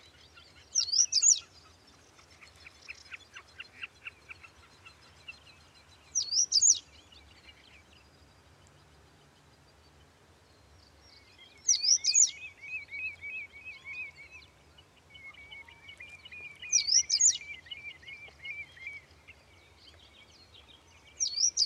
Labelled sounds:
Citrine Wagtail (Motacilla citreola)
- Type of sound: song